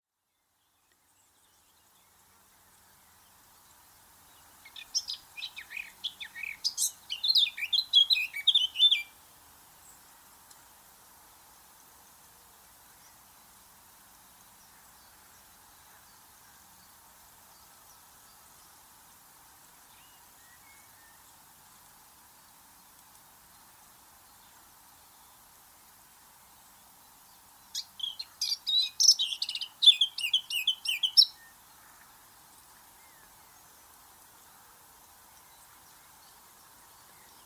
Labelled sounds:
Eurasian Blackcap (Sylvia atricapilla)
- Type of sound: song
- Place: Handschuhsheimer Feld, (near Heidelberg), Baden-Württemberg, Germany
- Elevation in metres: 110
- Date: 2021-03-28 10:04